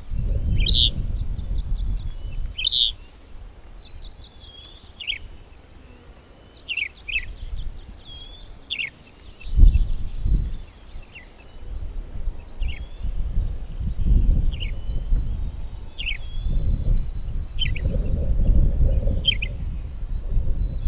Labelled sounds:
Eastern Clapper Lark (Mirafra fasciolata)
- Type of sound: call